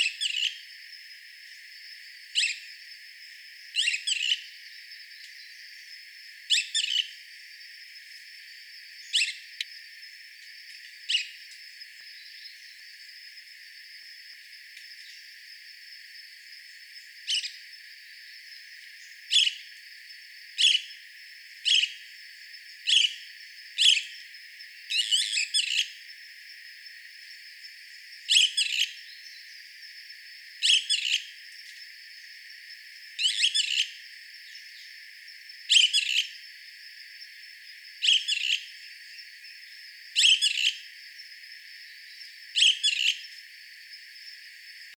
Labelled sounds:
Boat-billed Flycatcher (Megarynchus pitangua)
- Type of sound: song